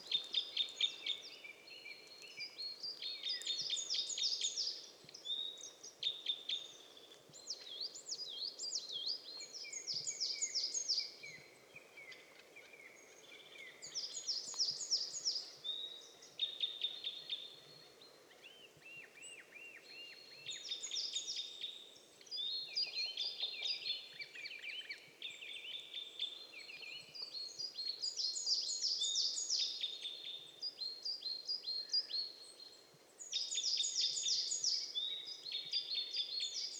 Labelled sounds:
Red Crossbill (Loxia curvirostra)
- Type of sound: song
- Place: Grande-Rivière Château, Jura, Bourgogne-Franche-Comté, France
- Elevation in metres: 1100
- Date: 2021-03-28 08:00